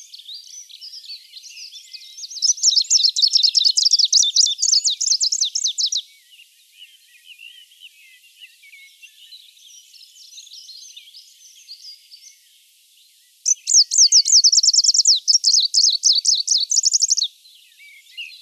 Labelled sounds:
Greenish Warbler (Phylloscopus trochiloides)
- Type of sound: song